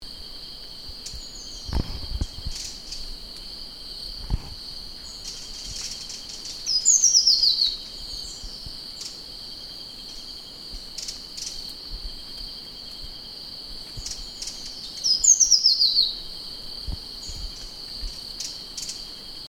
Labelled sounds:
Ursula's Sunbird (Cinnyris ursulae)
- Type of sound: call, song
- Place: Woteva Forest, Cameroon
- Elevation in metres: 1300
- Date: 2018-02-16 09:00
- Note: Calling from midstorey at the edge of a treefall gap